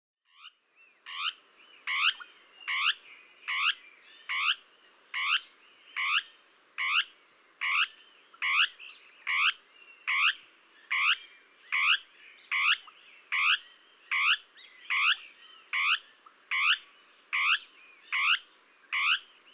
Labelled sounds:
Dusky Tapaculo (Scytalopus fuscus)
- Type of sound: song
- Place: Parque Nacional La Campana, Sector Cajón, V Región, Chile
- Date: 2018-12-09 07:00